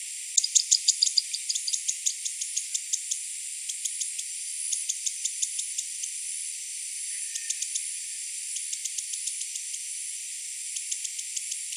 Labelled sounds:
Zitting Cisticola (Cisticola juncidis)
- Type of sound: call
- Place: Pemba North, Ngezi Forest edge, Tanzania
- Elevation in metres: 35
- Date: 2021-01-17 10:51